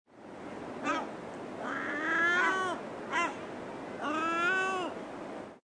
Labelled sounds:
Yellow-legged Gull (Larus michahellis)
- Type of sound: call
- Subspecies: atlantis
- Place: Montaña Clara, Lanzarote, Las Palmas, Canary Islands, Spain
- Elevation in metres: 200
- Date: 2020-02-02 07:00